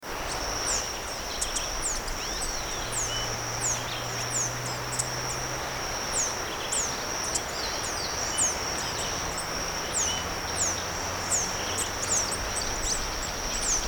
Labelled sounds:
Red-necked Tanager (Tangara cyanocephala)
- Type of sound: call
- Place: Sao Paulo; Fazenda Capricornia, near Ubatuba, Brazil
- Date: 1997-12-20
- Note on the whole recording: Previously published on AVoCet as AV8213. Certainty: 100%. ID determined by: not specifically indicated; recordist normally sees birds recorded and indicates if any question. GPS: estimate from Google Earth. calls with kind of a metallic resonance